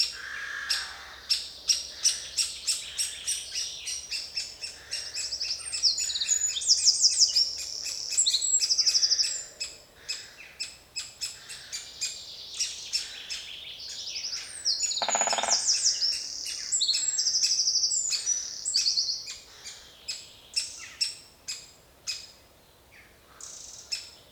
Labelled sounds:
Great Spotted Woodpecker (Dendrocopos major)
- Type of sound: begging call, call, drumming
- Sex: female, male
- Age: juvenile
- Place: Ryedale District (near West Heslerton), North Yorkshire, England, United Kingdom
- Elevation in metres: 170
- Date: 2014-06-13 06:15